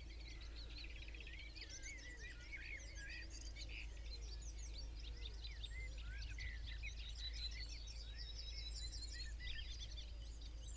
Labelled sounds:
Yellowhammer (Emberiza citrinella)